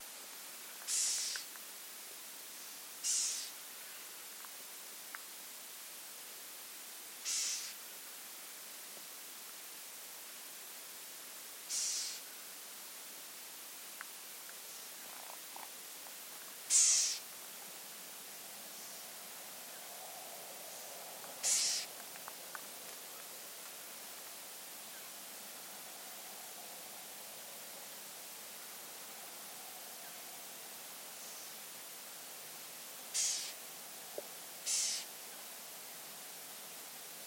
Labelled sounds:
Black-tailed Gnatcatcher (Polioptila melanura)
- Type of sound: call
- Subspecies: lucida
- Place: Bill Williams River NWR, Arizona, United States
- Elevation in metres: 140
- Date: 2015-12-11 09:40
- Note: Possibly female. Different individual from XC302529 but territory adjacent to it. Area of palo verdes and mesquite on edge of large riparian forest. Recording amplified and high and low pass filters used